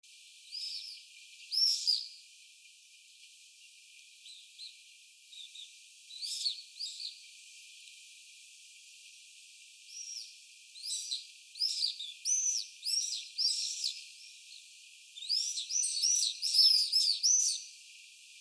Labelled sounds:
Common Swift (Apus apus)
- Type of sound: flight call
- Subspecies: pekinensis
- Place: Tashkent, Tashkent Province, Uzbekistan
- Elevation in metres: 440
- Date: 2014-05-12 07:00